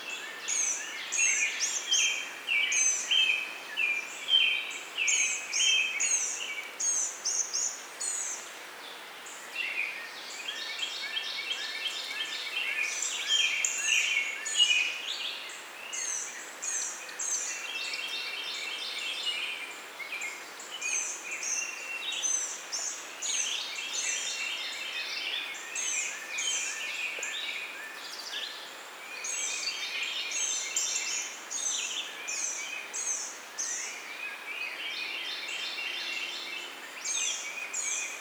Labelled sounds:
Blue-grey Gnatcatcher (Polioptila caerulea)
- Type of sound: call